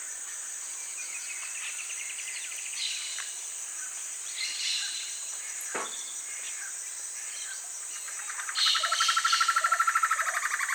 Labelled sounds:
Amazonian Antshrike (Thamnophilus amazonicus)
- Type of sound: song